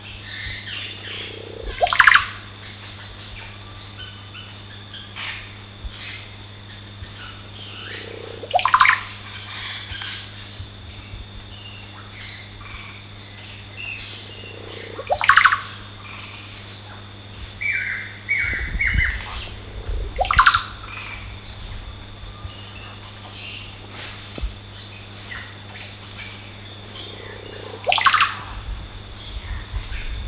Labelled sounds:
Russet-backed Oropendola (Psarocolius angustifrons)
- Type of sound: call
- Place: Cocha Cashu Biological Station, Manu National Park, Peru
- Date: 2001-09-18